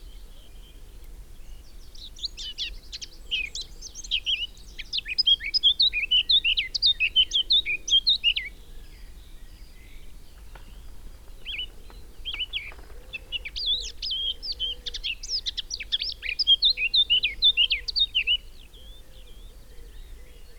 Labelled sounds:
Eurasian Blackcap (Sylvia atricapilla)